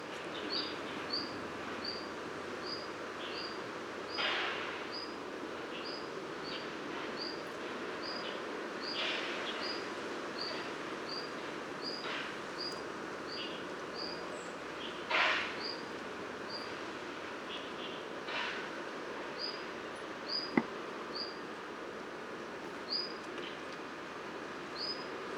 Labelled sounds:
Red-flanked Bluetail (Tarsiger cyanurus)
- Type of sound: call
- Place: Dongyin Nursery, Taiwan
- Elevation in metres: 20
- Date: 2020-04-13 10:00